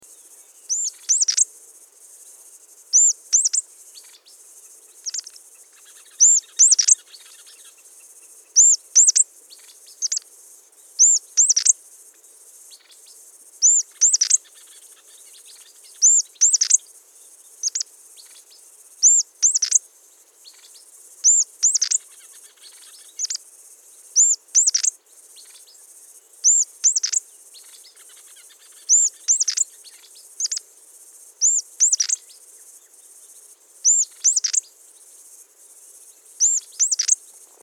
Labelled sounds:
Tawny-rumped Tyrannulet (Phyllomyias uropygialis)
- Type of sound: dawn song
- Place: Bosque Unchog, Huanuco, Peru
- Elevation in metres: 3630
- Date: 2009-12-12 05:25